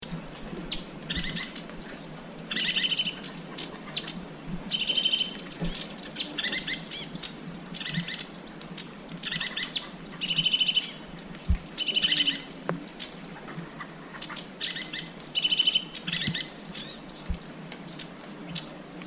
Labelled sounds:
Green-chinned Euphonia (Euphonia chalybea)
- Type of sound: song
- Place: Monte Alegre, Telêmaco Borba, Paraná, Brazil
- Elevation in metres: 850
- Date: 2011-07-24 07:00